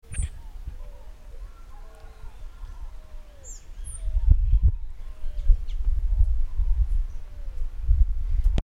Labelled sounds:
Blue Dacnis (Dacnis cayana)
- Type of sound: song
- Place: Iporá, State of Goiás, Brazil
- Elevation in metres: 600
- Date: 2013-07-27 08:21